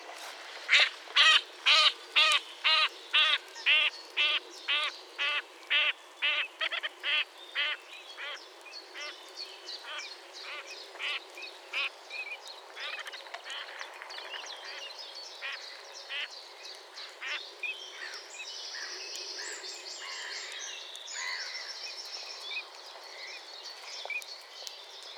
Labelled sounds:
Eurasian Teal (Anas crecca)
- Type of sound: alarm call, call, flight call
- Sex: female
- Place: Les Bréviaires, Yvelines, Île-de-France, France
- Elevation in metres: 170
- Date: 2019-03-30 07:00